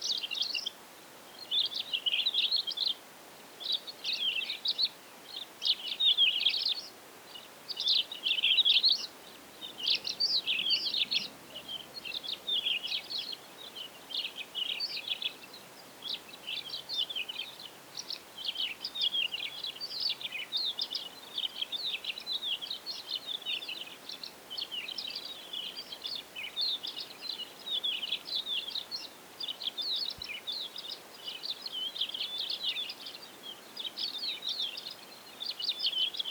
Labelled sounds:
Melodious Lark (Mirafra cheniana)